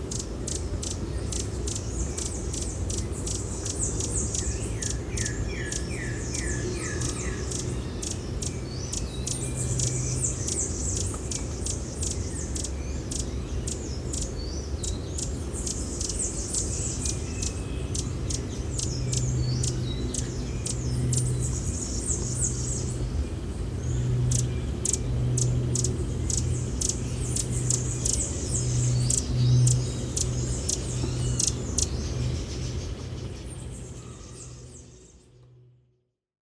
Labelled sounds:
Sapphire-spangled Emerald (Chionomesa lactea)
- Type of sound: call